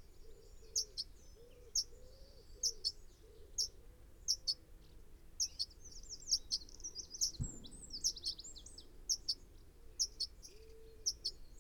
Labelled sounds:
Yellowhammer (Emberiza citrinella)
- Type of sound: call